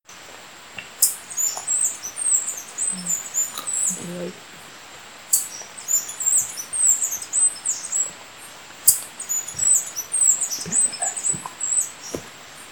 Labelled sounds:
Orange-billed Sparrow (Arremon aurantiirostris)
- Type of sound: song
- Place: Lower Valle de Anchicaya, off Valle del Cauca, Colombia
- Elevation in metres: 600
- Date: 2017-11-27 11:23